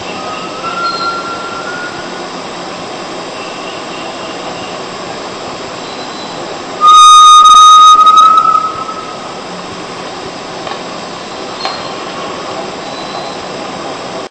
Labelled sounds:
Grey-legged Tinamou (Crypturellus duidae)
- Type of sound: song